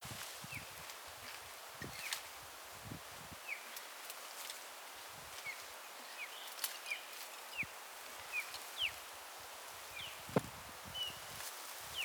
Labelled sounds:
Western Osprey (Pandion haliaetus)
- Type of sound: call
- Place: John Prince Research Forest, Canada
- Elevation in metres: 750
- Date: 2022-06-22 12:00
- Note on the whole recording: Two Ospreys circling around the sky